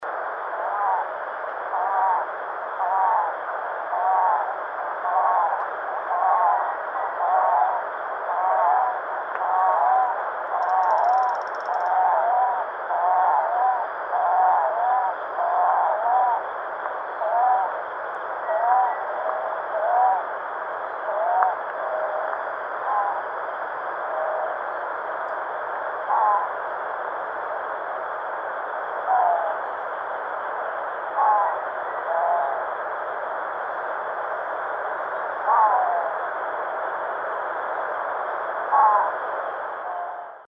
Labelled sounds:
Broad-billed Motmot (Electron platyrhynchum)
- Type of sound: song
- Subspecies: platyrhynchum
- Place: Montezuma Peak Road, Pueblo Rico, Risaralda, W Andes - Tatama National Park, Colombia
- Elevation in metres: 1500
- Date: 2012-04-23 07:22
- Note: Two birds moving about in lower midstory of montane forest